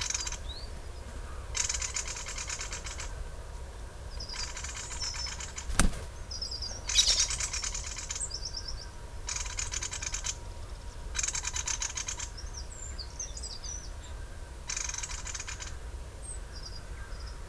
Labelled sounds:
Mistle Thrush (Turdus viscivorus)
- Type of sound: call